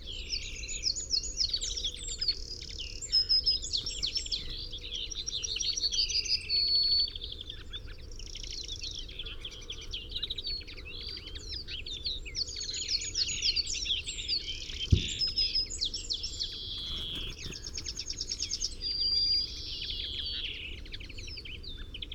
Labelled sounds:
Yellowhammer (Emberiza citrinella)
- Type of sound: song